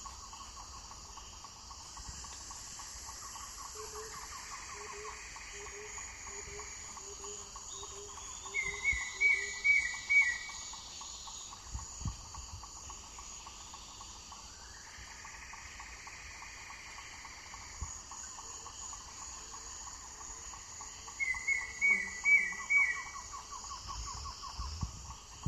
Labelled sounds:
Cocha Antshrike (Thamnophilus praecox)
- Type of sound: song